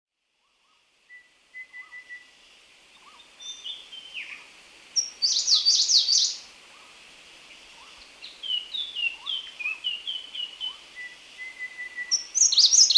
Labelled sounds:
Blyth's Leaf Warbler (Phylloscopus reguloides)
- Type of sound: song
- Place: Vietnam Mount Lang Bian, Vietnam
- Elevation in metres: 2000